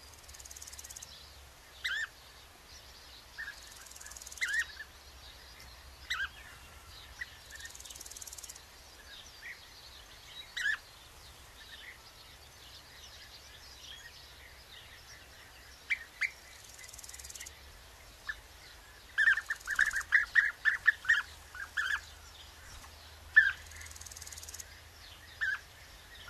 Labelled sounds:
European Bee-eater (Merops apiaster)